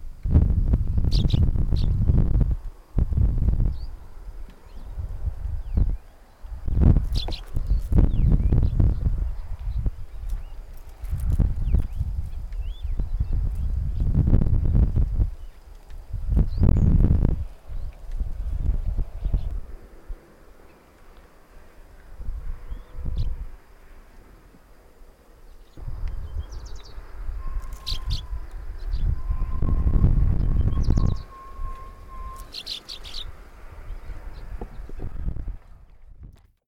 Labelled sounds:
Yemen Serin (Crithagra menachensis)